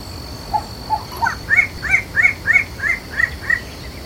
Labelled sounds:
Sungrebe (Heliornis fulica)
- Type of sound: call
- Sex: female
- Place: Agronomia UFGO - Rio Meia Ponte/Córrego Samambaia., Brazil
- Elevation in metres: 800
- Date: 2019-04-05 06:30
- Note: Ave se alimentando de frutinhos nas margens do Rio Meia Ponte - Area Antropizada - Margem direita do rio Setor Balnea'rio Meia Ponte - Manha de intenso pos chuva - Rio Meia Ponte transbordando - Com Professor Jayrson Araujo